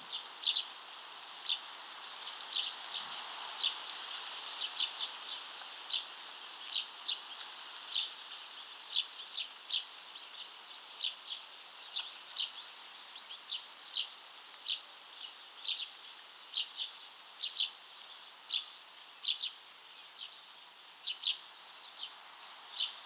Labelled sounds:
Eurasian Tree Sparrow (Passer montanus)